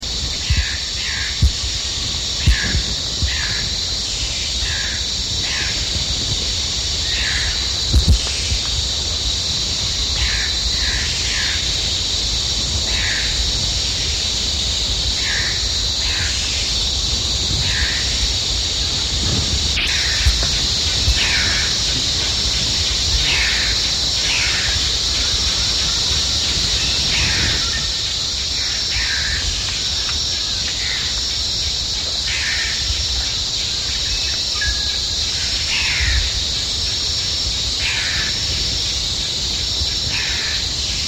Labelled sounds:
Bornean Bristlehead (Pityriasis gymnocephala)
- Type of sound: alarm call, song
- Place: Sabah; Danum Valley Conservation Area, Malaysia
- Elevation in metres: 550
- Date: 1996-12-24 09:00